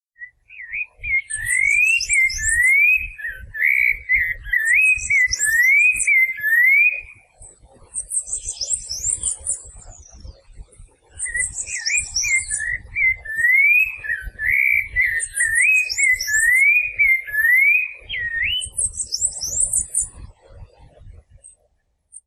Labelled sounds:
Rufous-bellied Thrush (Turdus rufiventris)
- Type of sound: song
- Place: Parque Nacional da Tijuca, Rio de Janeiro, Rio de Janeiro, Brazil
- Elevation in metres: 140
- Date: 2018-11-13 10:00